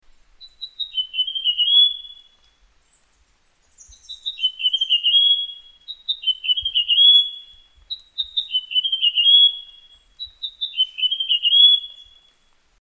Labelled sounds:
Russet-crowned Warbler (Myiothlypis coronata)
- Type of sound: song
- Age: adult
- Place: Mindo, Pichincha, Ecuador
- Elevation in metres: 2050
- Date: 2020-02-25 09:00